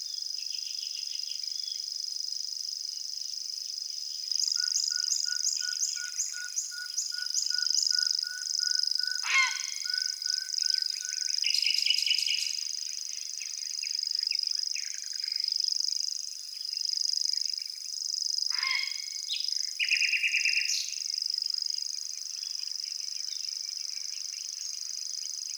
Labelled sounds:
Common Grasshopper Warbler (Locustella naevia)
- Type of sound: song